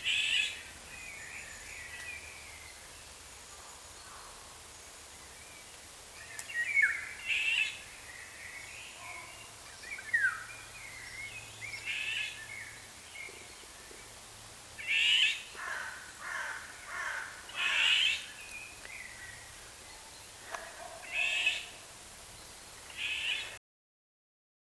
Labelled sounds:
Eurasian Golden Oriole (Oriolus oriolus)